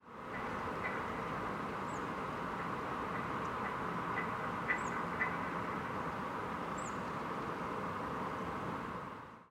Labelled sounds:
Hawfinch (Coccothraustes coccothraustes)
- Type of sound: nocturnal flight call
- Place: Montpellier, Hérault, Languedoc-Roussillon, France
- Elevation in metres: 50
- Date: 2020-11-12 23:00